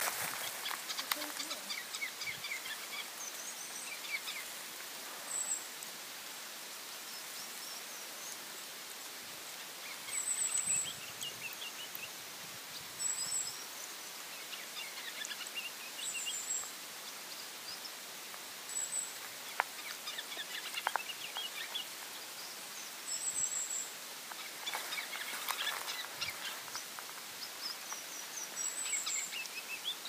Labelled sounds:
Ruby-crowned Kinglet (Corthylio calendula)
- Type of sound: song
- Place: Algonquin Highlands, Haliburton County, Ontario, Canada
- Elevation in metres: 380
- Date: 2014-09-28 10:30